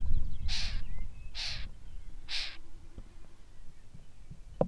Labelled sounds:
Common Snipe (Gallinago gallinago)
- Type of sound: drumming, Sexual-call
- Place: Pico Gaspar, Angra do Heroísmo, Azores, Portugal
- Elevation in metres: 550
- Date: 2023-06-22 19:12